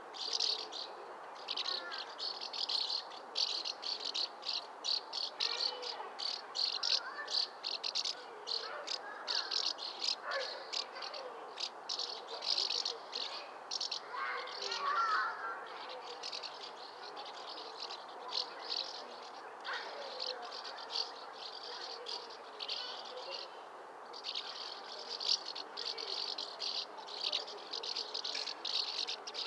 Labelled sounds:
Common House Martin (Delichon urbicum)
- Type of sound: flight call